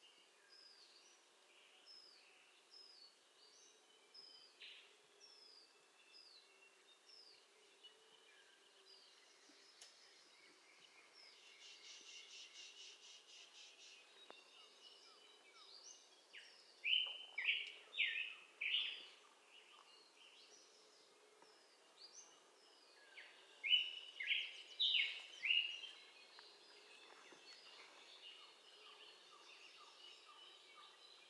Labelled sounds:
Hepatic Tanager (Piranga hepatica)